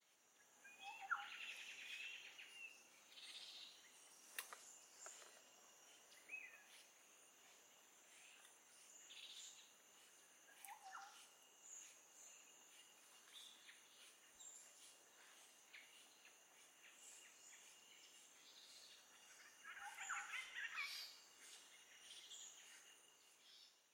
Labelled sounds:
Western Oriole (Oriolus brachyrynchus)
- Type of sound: song
- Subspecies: brachyrynchus
- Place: Parc National de la Forêt du Banco, Abidjan, Ivory Coast
- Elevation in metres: 30
- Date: 2015-08-01 10:00